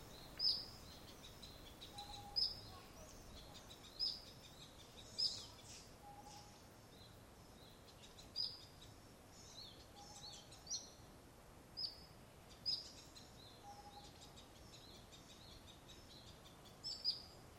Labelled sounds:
Cinnamon-chested Bee-eater (Merops oreobates)
- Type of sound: call, flight call, song
- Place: Thigiri Forest, Nairobi, Kenya
- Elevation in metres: 1700
- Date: 2013-01-06 13:30